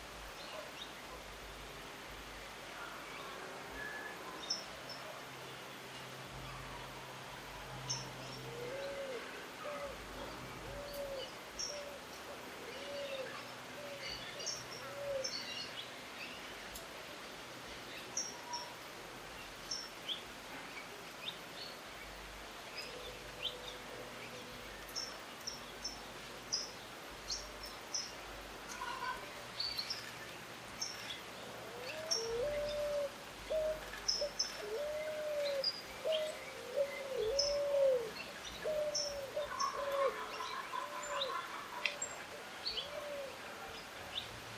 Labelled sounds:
Picazuro Pigeon (Patagioenas picazuro)
- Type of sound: song